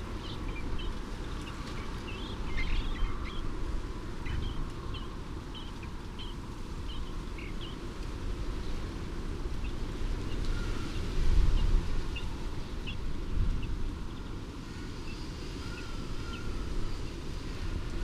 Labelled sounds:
Common Blackbird (Turdus merula)